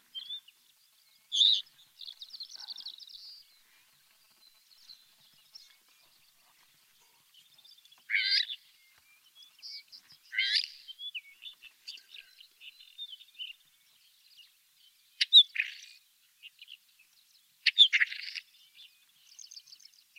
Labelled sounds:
Capped Wheatear (Oenanthe pileata)
- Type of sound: song